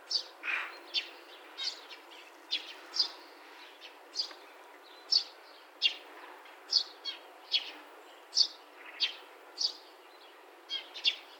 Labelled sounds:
Eurasian Tree Sparrow (Passer montanus)